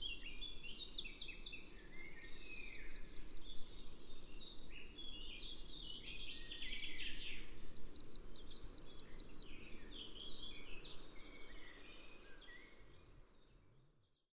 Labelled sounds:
Willow Tit (Poecile montanus)
- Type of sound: song